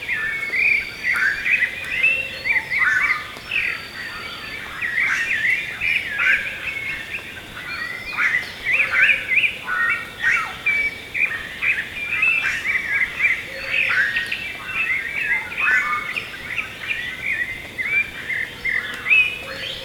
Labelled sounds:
Rufous-bellied Thrush (Turdus rufiventris)
- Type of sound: song